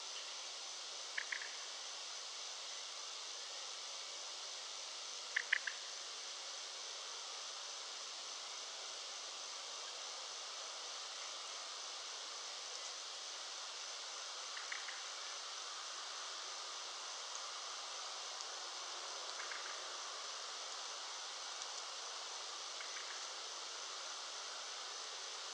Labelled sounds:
Common Moorhen (Gallinula chloropus)
- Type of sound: nocturnal flight call
- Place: Hov, Uppsala, Uppsala län, Sweden
- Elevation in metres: 30
- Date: 2020-04-27 00:16